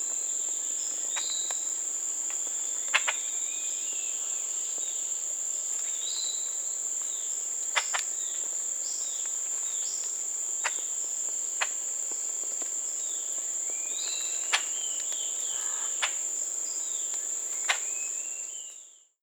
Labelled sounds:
Velvet-fronted Grackle (Lampropsar tanagrinus)
- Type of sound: call